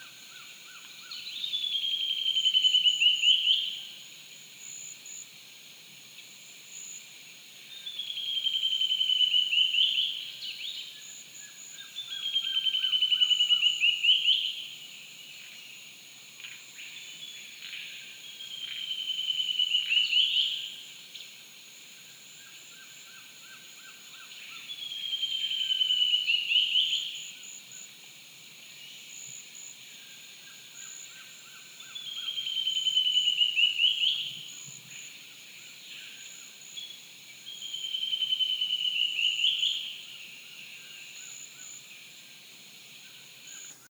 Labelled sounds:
Black-tailed Leaftosser (Sclerurus caudacutus)
- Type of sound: song